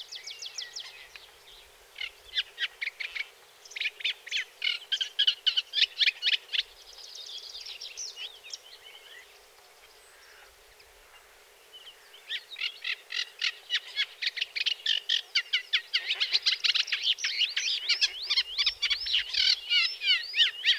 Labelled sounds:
Eurasian Reed Warbler (Acrocephalus scirpaceus)
- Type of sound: song